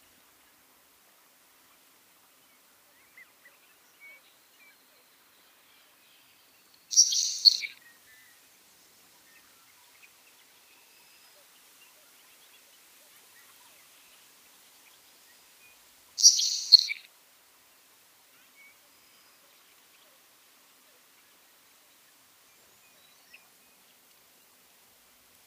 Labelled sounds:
Nelson's Sparrow (Ammospiza nelsoni)
- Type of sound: song